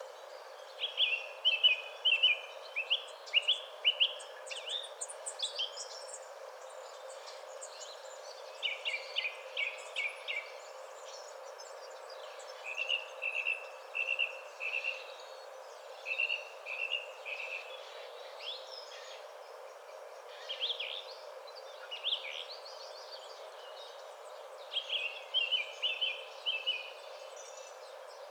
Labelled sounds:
Song Thrush (Turdus philomelos)
- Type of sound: song, wings beats
- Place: Mondragon, Vaucluse, Provence-Alpes-Côte d'Azur, France
- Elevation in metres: 40
- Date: 2020-04-08 08:00